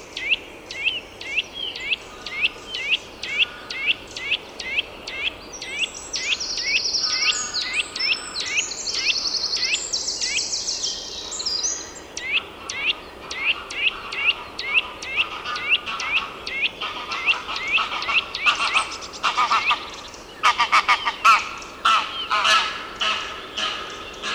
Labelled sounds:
Eurasian Nuthatch (Sitta europaea)
- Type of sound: call